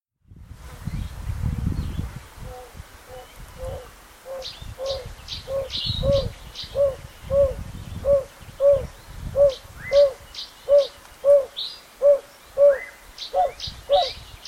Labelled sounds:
Narina Trogon (Apaloderma narina)
- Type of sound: call
- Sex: male
- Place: Kowie River valley, Bathurst District, Eastern Cape, South Africa
- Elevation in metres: 110
- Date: 2018-10-04 09:41
- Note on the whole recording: Calling from riverine trees in valley bush. Slight wind interference at the beginning of the recording